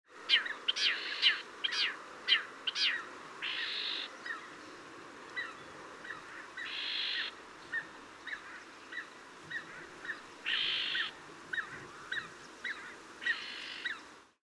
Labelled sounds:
Black-crowned Tchagra (Tchagra senegalus)